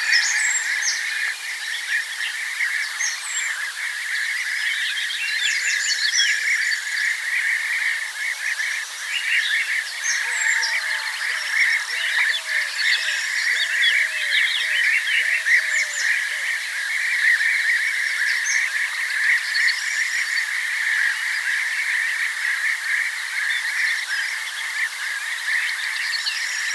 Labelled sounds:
European Bee-eater (Merops apiaster)
- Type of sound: flight call